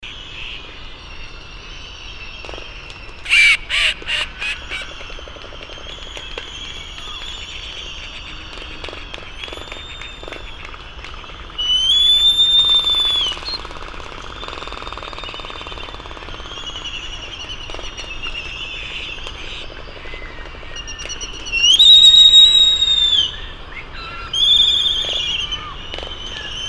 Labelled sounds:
Laysan Duck (Anas laysanensis)
- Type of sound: call
- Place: Sand Island Midway Atoll, United States
- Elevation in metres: 3
- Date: 2012-03-18 07:30
- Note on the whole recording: Five laysan duck ... coming and going in a 'seep'